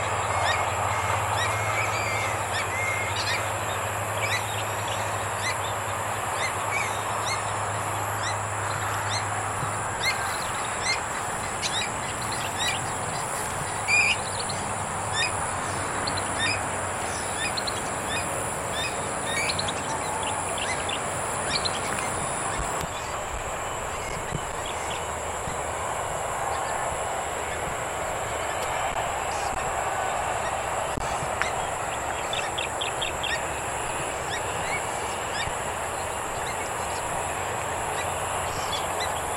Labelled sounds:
Wandering Whistling Duck (Dendrocygna arcuata)